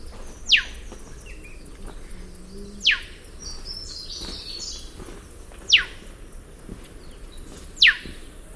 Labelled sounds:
Lafresnaye's Vanga (Xenopirostris xenopirostris)
- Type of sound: call
- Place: Andohahela National Park, Mangatsiaka area, Madagascar
- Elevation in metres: 80
- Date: 2017-11-23 07:00